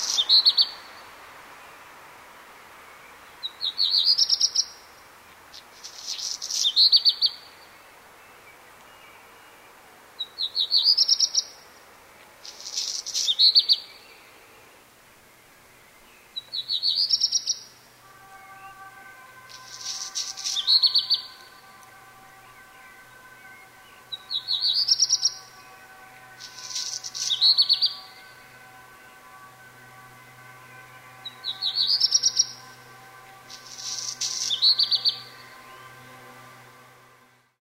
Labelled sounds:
Black Redstart (Phoenicurus ochruros)
- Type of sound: Song